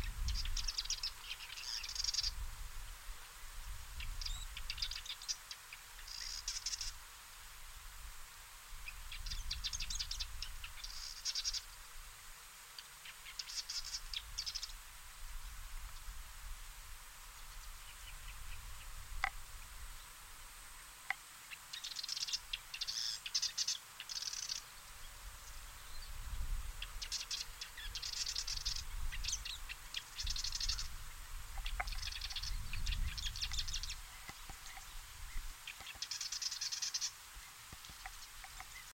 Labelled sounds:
Marsh Wren (Cistothorus palustris)
- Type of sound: song